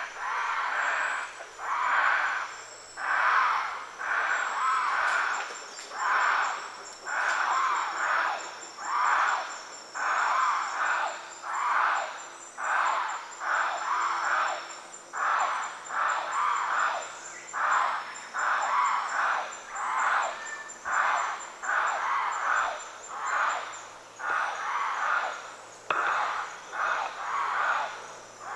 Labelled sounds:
Buff-headed Coucal (Centropus milo)
- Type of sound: call
- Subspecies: milo
- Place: Mt Austen, Guadalcanal, Solomon Islands
- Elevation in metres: 280
- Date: 2015-09-20 08:02